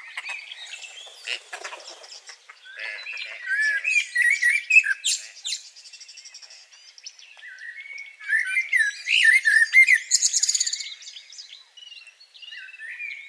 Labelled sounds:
Common Blackbird (Turdus merula)
- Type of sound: song